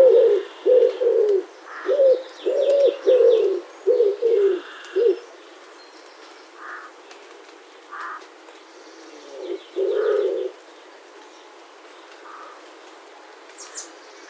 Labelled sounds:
Common Wood Pigeon (Columba palumbus)
- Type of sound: song